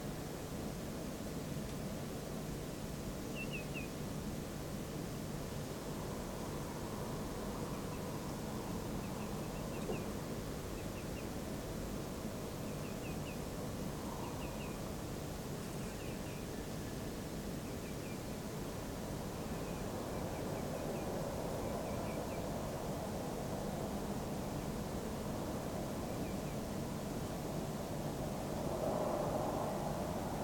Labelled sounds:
Common Greenshank (Tringa nebularia)
- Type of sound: nocturnal flight call
- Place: Moeskroen, Henegouwen, Waals Gewest, Belgium
- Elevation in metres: 40
- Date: 2020-08-04 02:30